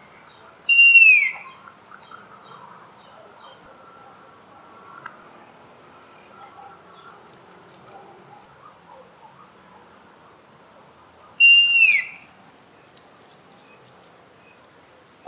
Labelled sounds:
Striped Owl (Asio clamator)